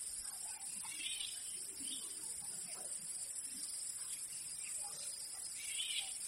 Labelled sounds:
Grey-eyed Bulbul (Iole propinqua)
- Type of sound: call
- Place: (Phnom Aoral) ឃុំ ត្រពាំងជោ, ស្រុកឱរ៉ាល់, ខេត្តកំពង់ស្ពឺ, Cambodia
- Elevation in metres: 1700
- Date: 2015-02-13 10:30